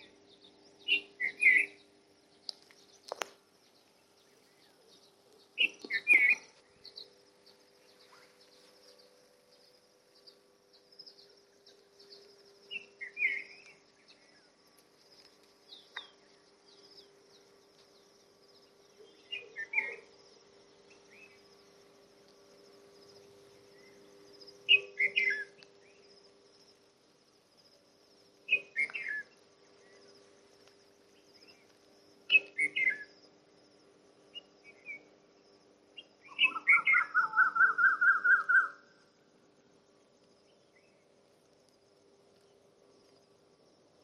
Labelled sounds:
Red-vented Bulbul (Pycnonotus cafer)